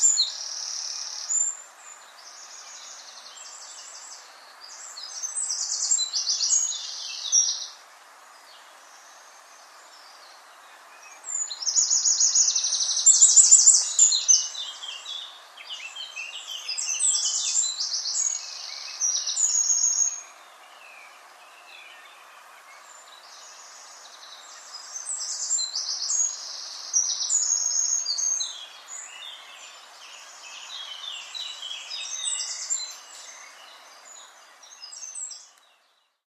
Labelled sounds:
Eurasian Wren (Troglodytes troglodytes)
- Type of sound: song